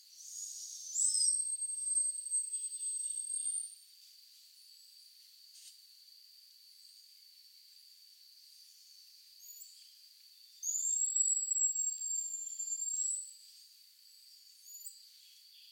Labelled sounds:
Golden-breasted Fruiteater (Pipreola aureopectus)
- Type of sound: song
- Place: Cebolletas, Sierra Nevada de Santa Marta, Ciénaga, Magdalena, Colombia
- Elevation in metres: 1800
- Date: 2016-12-16 10:30